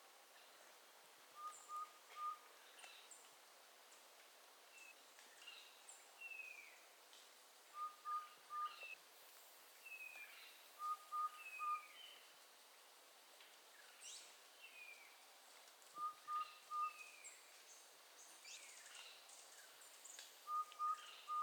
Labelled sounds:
Subtropical Pygmy Owl (Glaucidium parkeri)
- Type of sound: song